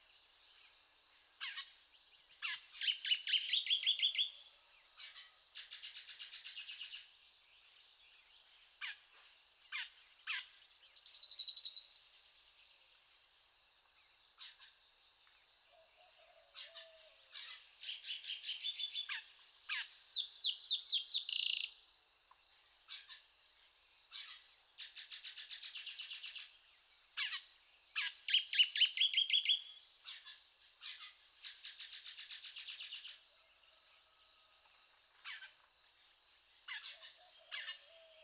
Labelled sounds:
White-throated Towhee (Melozone albicollis)